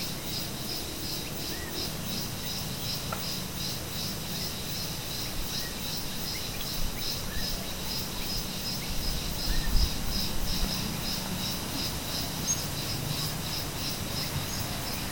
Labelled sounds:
Malayan Partridge (Arborophila campbelli)
- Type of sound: call